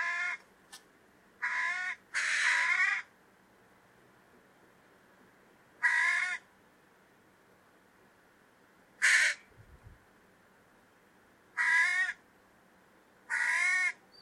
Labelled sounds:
Hooded Crow (Corvus cornix)